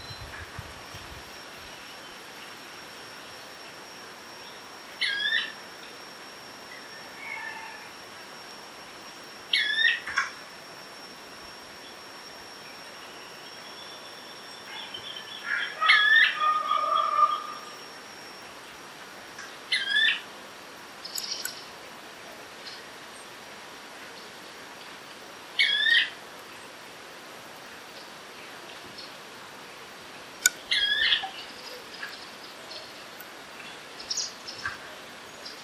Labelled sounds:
Narrow-billed Woodcreeper (Lepidocolaptes angustirostris)